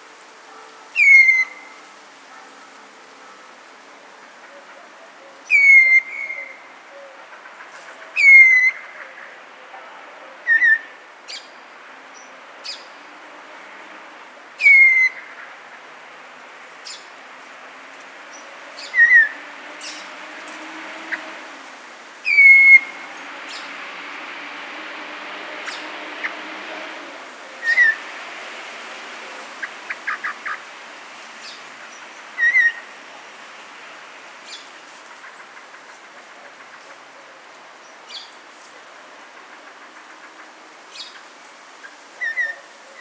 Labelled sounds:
Rufous-backed Thrush (Turdus rufopalliatus)
- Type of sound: call